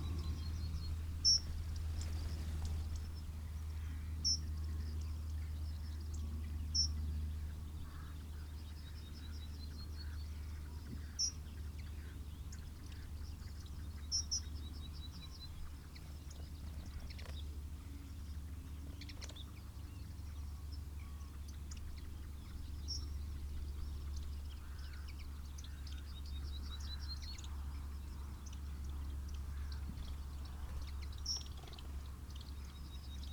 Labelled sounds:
Dunnock (Prunella modularis)
- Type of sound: call